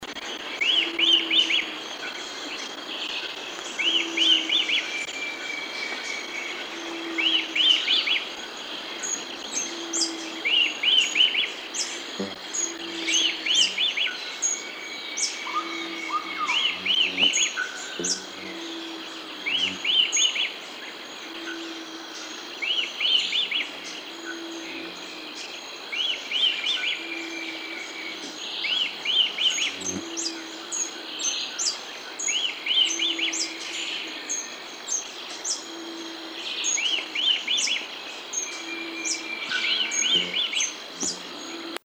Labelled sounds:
Rufous-tailed Attila (Attila phoenicurus)
- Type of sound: song
- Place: Serra do Mar State Park. Santa Virgínia, Brazil
- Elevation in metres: 900
- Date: 1998-12-31 06:40